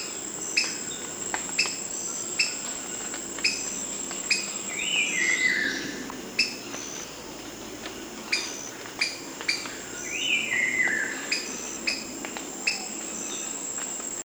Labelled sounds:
Helmeted Pygmy Tyrant (Lophotriccus galeatus)
- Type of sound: call